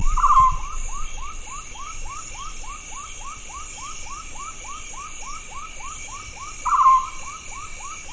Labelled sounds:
African Scops Owl (Otus senegalensis)
- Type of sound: call
- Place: Shai Hills Reserve, Ghana
- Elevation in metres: 80
- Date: 2016-11-21 18:00